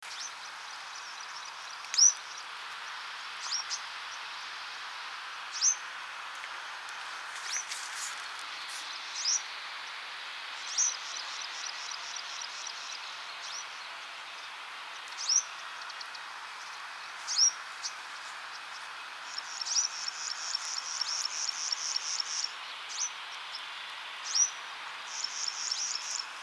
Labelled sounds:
Purple Sunbird (Cinnyris asiaticus)
- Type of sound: call
- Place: Muscat, Muscat Governorate, Oman
- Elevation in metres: 40
- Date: 2018-01-23 09:00